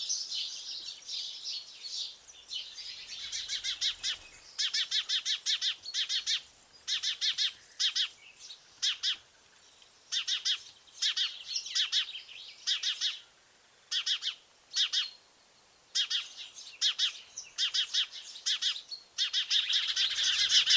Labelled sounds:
House Sparrow (Passer domesticus)